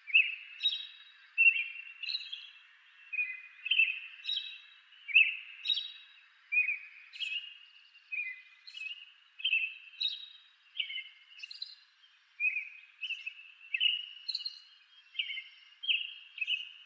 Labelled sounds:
American Robin (Turdus migratorius)
- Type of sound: song